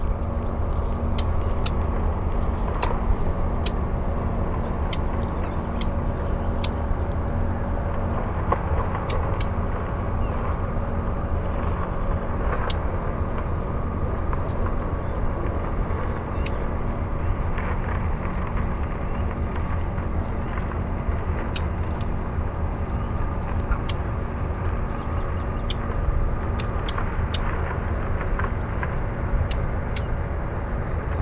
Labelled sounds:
Sedge Warbler (Acrocephalus schoenobaenus)
- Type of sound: call
- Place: Lancone di Gussola Cremona IWC reserve, Italy
- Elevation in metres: 28
- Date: 2010-04-10 08:30